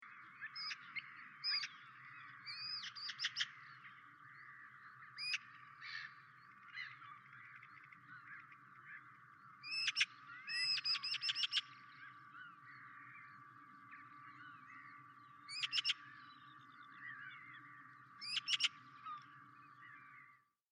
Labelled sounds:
Eurasian Magpie (Pica pica)
- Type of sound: song
- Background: (Achtergrond: Kokmeeuw)
- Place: Smientenplas, Kallo, Oost-Vlaanderen, Belgium
- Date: 2007-04-08 09:20